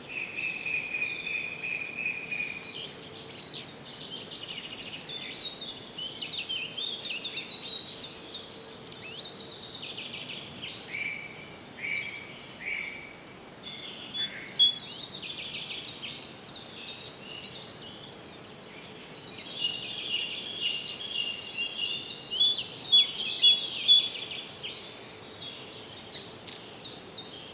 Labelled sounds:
Goldcrest (Regulus regulus)
- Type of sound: song
- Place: De Zoom - Kalmthoutse Heide (near Kalmthout), Antwerpen, Vlaanderen, Belgium
- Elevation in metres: 20
- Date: 2019-04-21 00:00